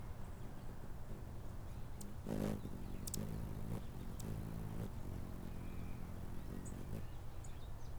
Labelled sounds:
Anna's Hummingbird (Calypte anna)
- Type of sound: flight call
- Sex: male
- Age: adult
- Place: Dr. R. J. Allan Hogg Rotary Park (near White Rock), Metro Vancouver, British Columbia, Canada
- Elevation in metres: 90
- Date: 2023-02-14 12:00
- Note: Anna's Hummingbird at a nectar feeder